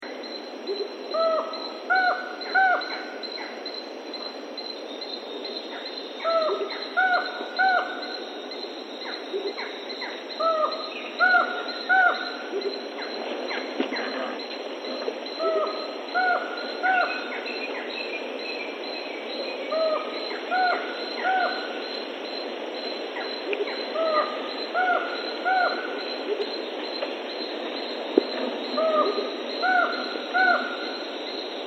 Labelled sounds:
Lined Forest Falcon (Micrastur gilvicollis)
- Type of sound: call, song
- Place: Serranía Pilón, Pilón Lajas Biosphere Reserve, Beni, Bolivia
- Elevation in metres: 350
- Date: 1997-04-10 6:28
- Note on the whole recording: Not seen. At 820 m. At dawn